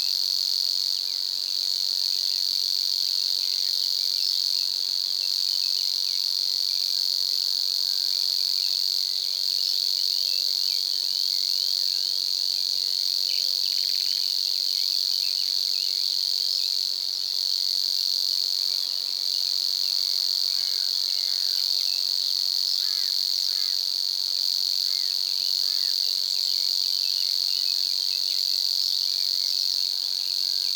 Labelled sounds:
Savi's Warbler (Locustella luscinioides)